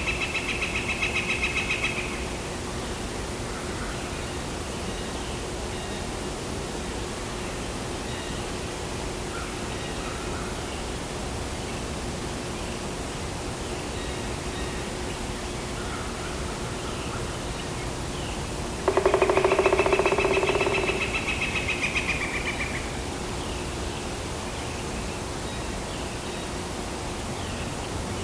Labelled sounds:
Pileated Woodpecker (Dryocopus pileatus)